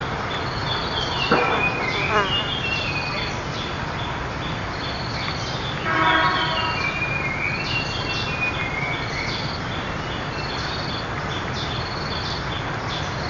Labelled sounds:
Puff-throated Babbler (Pellorneum ruficeps)
- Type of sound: song
- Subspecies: deignani
- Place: Lao Cai, Vietnam
- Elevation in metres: 160
- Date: 2009-04-07 09:30